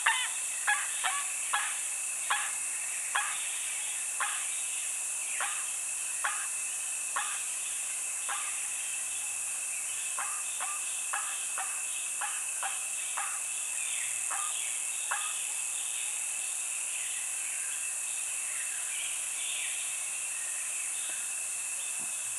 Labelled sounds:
Crested Guan (Penelope purpurascens)
- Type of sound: call